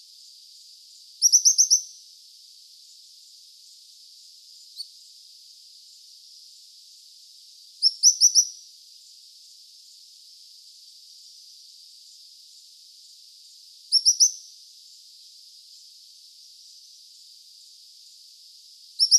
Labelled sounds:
Tropical Kingbird (Tyrannus melancholicus)
- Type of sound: call
- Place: Mindo, Pichincha, Ecuador
- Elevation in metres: 1200
- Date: 2015-02-01 16:00